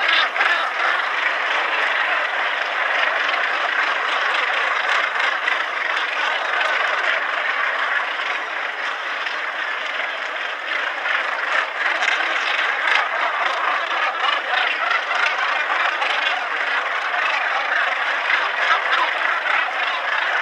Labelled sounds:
Northern Gannet (Morus bassanus)
- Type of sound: call